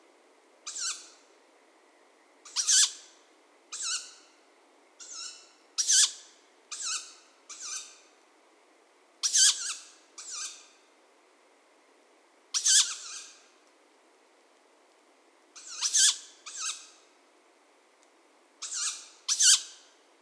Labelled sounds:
Tawny Owl (Strix aluco)
- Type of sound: begging call